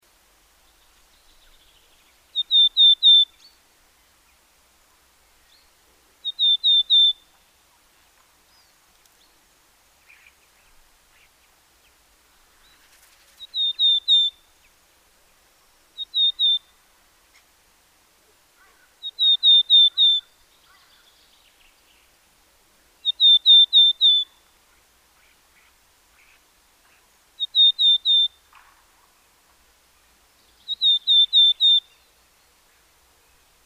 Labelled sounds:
Willow Tit (Poecile montanus)
- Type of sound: song
- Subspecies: salicarius
- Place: Sikory by Narew river, Poland
- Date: 2011-03-28 17:30